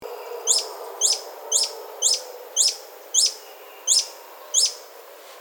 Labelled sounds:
Long-billed Hermit (Phaethornis longirostris)
- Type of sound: lekking
- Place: Pipeline Road, Colon, Panama
- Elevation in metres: 50
- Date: 2009-03-19 09:00